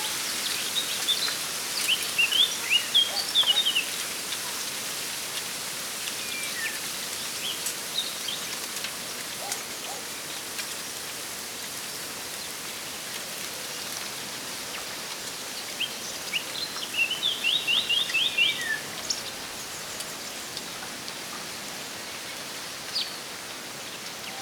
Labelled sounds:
Eurasian Blackcap (Sylvia atricapilla)
- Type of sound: song